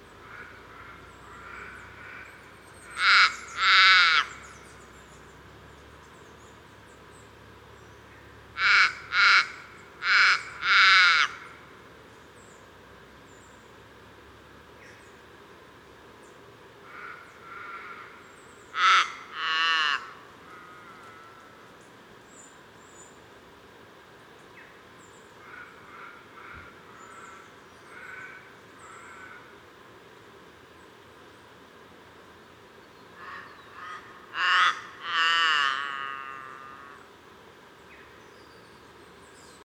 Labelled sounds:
Forest Raven (Corvus tasmanicus)
- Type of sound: call